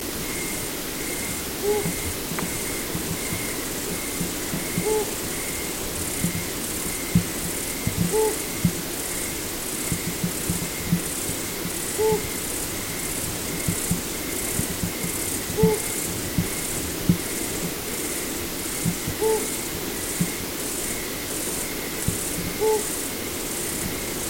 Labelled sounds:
Flammulated Owl (Psiloscops flammeolus)
- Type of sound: call
- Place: Islip Saddle, San Gabriel Mountains, Los Angeles County, California, United States
- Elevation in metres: 2000
- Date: 2017-07-14 22:10